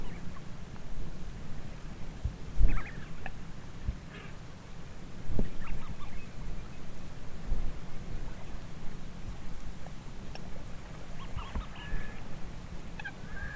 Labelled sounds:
Tufted Duck (Aythya fuligula)
- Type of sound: call
- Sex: male
- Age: adult
- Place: Gmina Koniecpol (near Okołowice), częstochowski, śląskie, Poland
- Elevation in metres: 220
- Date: 2020-03-22 10:00
- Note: Courting males relative to females